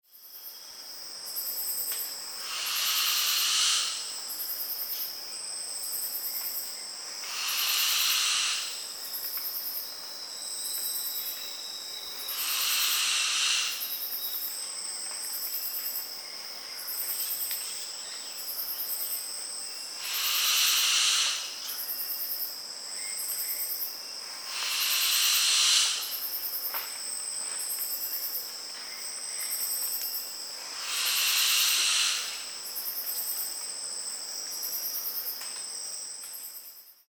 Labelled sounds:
Tan-capped Catbird (Ailuroedus geislerorum)
- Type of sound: song
- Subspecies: geislerorum
- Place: Frieda River Plains, East Sepik Province, Papua New Guinea
- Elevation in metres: 50
- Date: 2009-10-18 10:00
- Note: Sago swamp forest